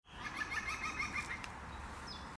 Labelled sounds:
European Green Woodpecker (Picus viridis)
- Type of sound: song
- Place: Genneper Parken, Eindhoven, Noord-Brabant, Netherlands
- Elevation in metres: 20
- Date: 2018-06-17 19:49